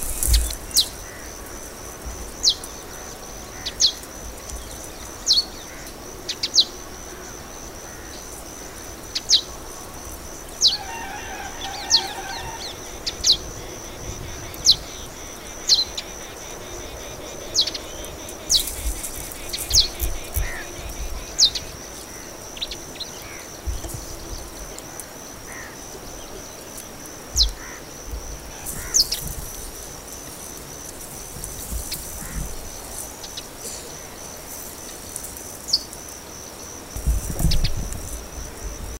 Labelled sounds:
Sind Sparrow (Passer pyrrhonotus)
- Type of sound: call